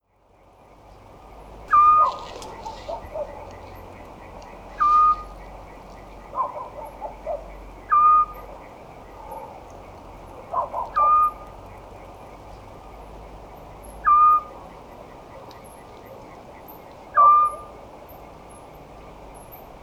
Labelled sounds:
Eurasian Scops Owl (Otus scops)
- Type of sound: song
- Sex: male
- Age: adult
- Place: Bocchigliero, Provincia di Cosenza, Calabria, Italy
- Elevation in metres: 850
- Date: 2023-04-23 21:05
- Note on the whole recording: In the recording you cannot hear it, but there is another male singing in the distance on the opposite side